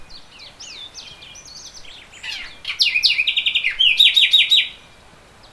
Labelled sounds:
House Wren (Troglodytes aedon)
- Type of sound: song
- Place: Reserva Guaquira, Vereda Pueblo Nuevo, Ubaque, Cundinamarca, Colombia
- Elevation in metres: 2800
- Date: 2017-03-20 07:00
- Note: A single male singing in a exposed perch into a grass adyacent to elfin forest. Recording distance was 5 meters